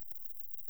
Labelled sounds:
Long-winged Conehead (Conocephalus fuscus)
- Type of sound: calling song
- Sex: male
- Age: adult
- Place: Hengelo, Station Hengelo Gezondheidspark, Netherlands
- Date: 2017-08-25 10:15